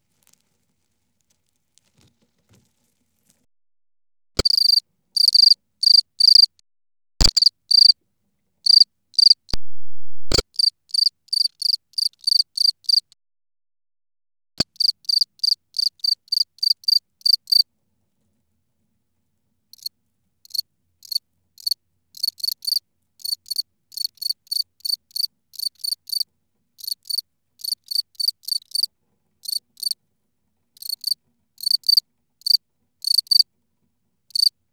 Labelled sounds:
Field Cricket (Gryllus campestris)
- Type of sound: courtship song